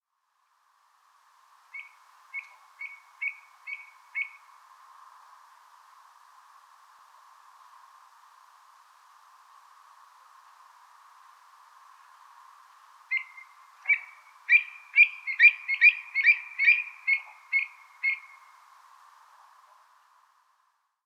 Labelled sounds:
Pied Avocet (Recurvirostra avosetta)
- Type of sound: nocturnal flight call
- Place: Bielefeld, North Rhine-Westphalia, Germany
- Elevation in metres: 110
- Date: 2021-04-16 23:00
- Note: NocMig (Filters: Highpass 1kHz 36db, slight noise reduction)